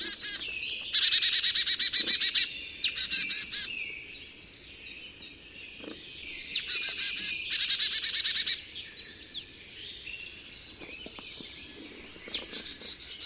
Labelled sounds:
Marsh Tit (Poecile palustris)
- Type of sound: song